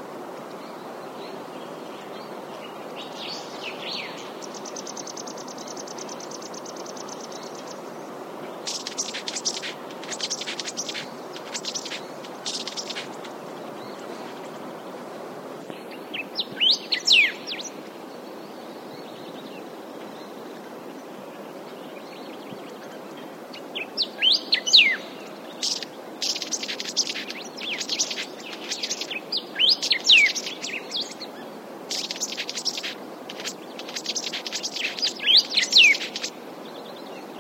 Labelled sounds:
Red-tailed Comet (Sappho sparganurus)
- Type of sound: song